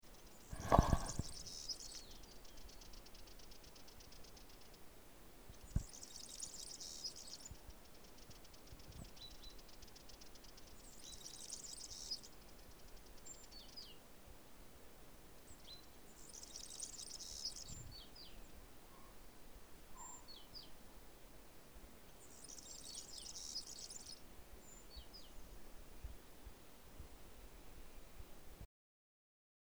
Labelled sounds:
European Serin (Serinus serinus)
- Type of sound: song
- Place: Las Villuercas (near Berzocana), Cáceres, Extremadura, Spain
- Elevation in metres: 700
- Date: 2018-03-21 08:30
- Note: Recorded on a Tascam DR-05 using a Polsen SCL-1075 microphone, amplified on GarageBand. Individual singing from Cork tree in typical Dehesa environment. Sunny, clear morning